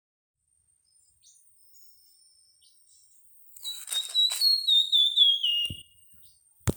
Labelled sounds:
Brown Fulvetta (Alcippe brunneicauda)
- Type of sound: call, song
- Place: Banama Tingang, Pulang Pisau Regency, Central Kalimantan, Indonesia
- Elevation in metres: 40
- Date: 2021-06-17 10:00